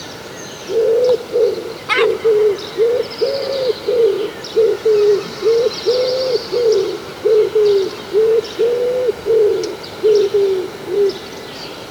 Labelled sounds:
Common Wood Pigeon (Columba palumbus)
- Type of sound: call
- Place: Universität Botanical Garden (near Greifswald), Mecklenburg-Vorpommern, Germany
- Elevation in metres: 10
- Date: 2021-06-06 07:00